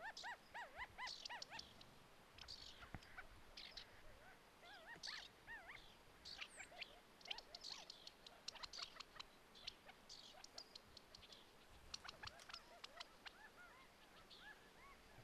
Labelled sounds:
California Quail (Callipepla californica)